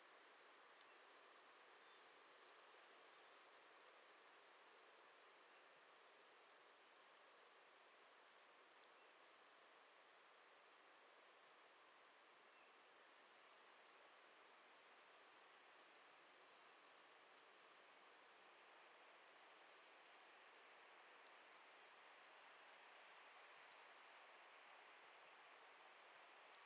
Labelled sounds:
Hazel Grouse (Tetrastes bonasia)
- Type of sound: song
- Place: Grande-Rivière Château, Jura, Bourgogne-Franche-Comté, France
- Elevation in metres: 1100
- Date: 2021-04-05 07:00